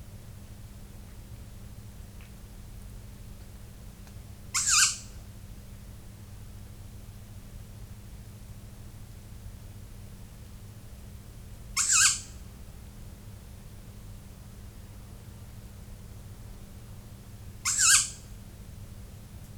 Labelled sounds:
Tawny Owl (Strix aluco)
- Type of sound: begging call